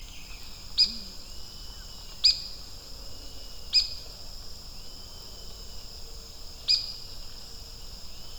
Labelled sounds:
Paradise Jacamar (Galbula dea)